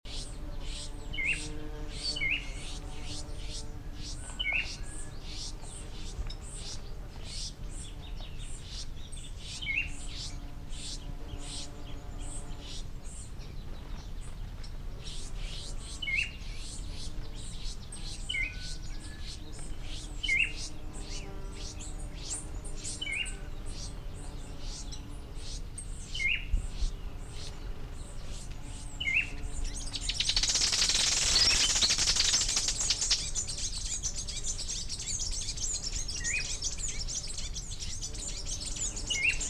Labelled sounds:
Common Bush Tanager (Chlorospingus flavopectus)
- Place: PNN Chicaque, vereda Fute, Colombia
- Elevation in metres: 2538
- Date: 2000-05-31